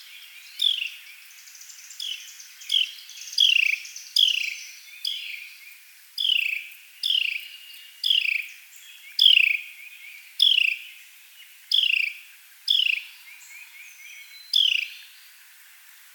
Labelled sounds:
Carolina Wren (Thryothorus ludovicianus)
- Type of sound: song
- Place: Hendrix Habitat - Fairview, Williamson County, Tennessee, United States
- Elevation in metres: 260
- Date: 2020-06-01 05:30